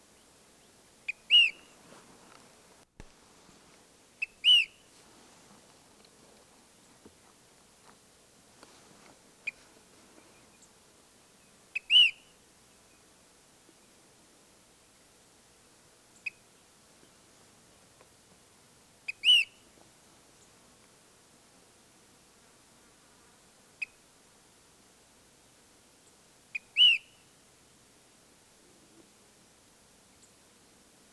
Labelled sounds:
Ash-throated Flycatcher (Myiarchus cinerascens)
- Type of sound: song